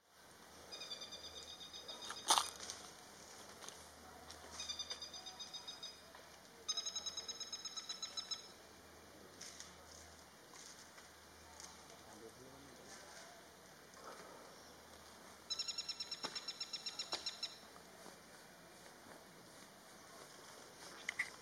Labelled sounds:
Greater Flameback (Chrysocolaptes guttacristatus)
- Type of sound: call
- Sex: male
- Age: adult
- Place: Hazarikhil Wildlife Sanctuary, Chittagong District, Chittagong Division, Bangladesh
- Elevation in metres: 35
- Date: 2019-02-08 09:30